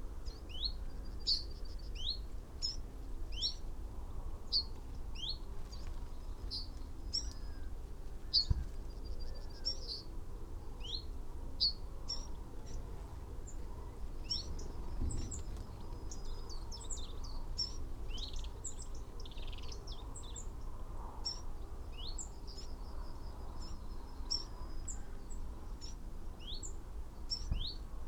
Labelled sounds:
Common Chiffchaff (Phylloscopus collybita)